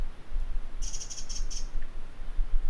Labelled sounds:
Eurasian Wren (Troglodytes troglodytes)
- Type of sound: alarm call
- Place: Plévin, Côtes-d'Armor, Bretagne, France
- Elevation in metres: 190
- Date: 2019-08-16 06:30